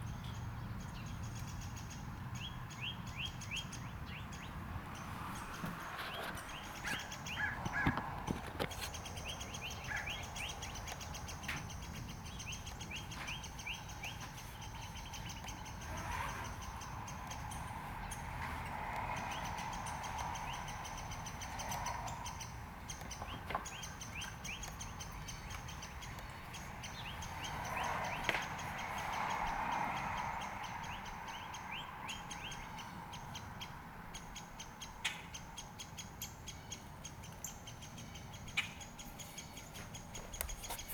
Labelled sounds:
Northern Cardinal (Cardinalis cardinalis)